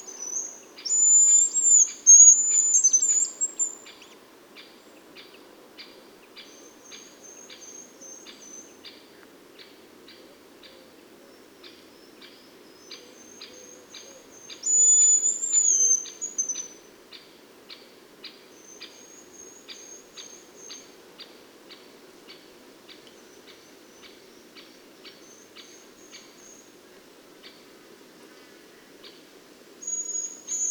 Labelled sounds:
Hazel Grouse (Tetrastes bonasia)